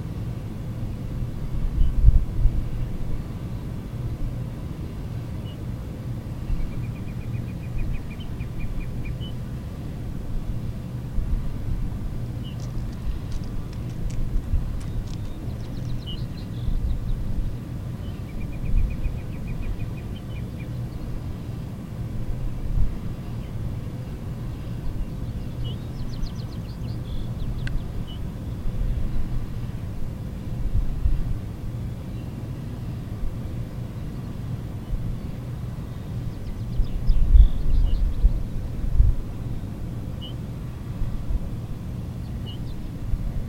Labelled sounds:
Western Meadowlark (Sturnella neglecta)